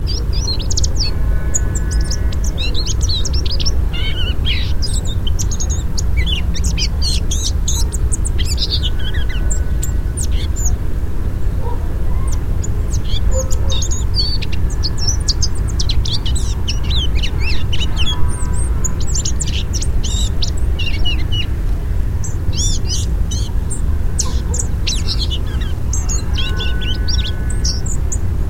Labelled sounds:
Blue-grey Gnatcatcher (Polioptila caerulea)
- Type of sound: song
- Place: Oaxaca, Oaxaca, Oaxaca, Mexico
- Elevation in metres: 1700
- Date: 2014-03-04 08:00
- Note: background noise